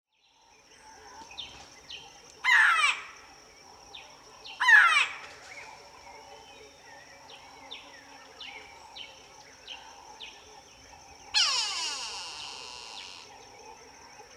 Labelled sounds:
Grey Go-away-bird (Crinifer concolor)
- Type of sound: call
- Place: Kafue National Park, Zambia
- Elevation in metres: 1100
- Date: 2023-08-25 07:30